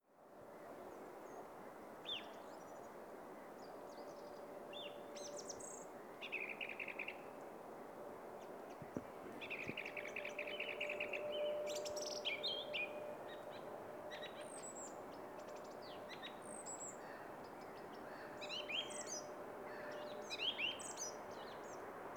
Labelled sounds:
Song Thrush (Turdus philomelos)
- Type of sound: song
- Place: Warszawa, Warszawa, mazowieckie, Poland
- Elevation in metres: 90
- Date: 2020-03-27 17:30
- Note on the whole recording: Pine forest. Singing from the tree top. Sunny and windless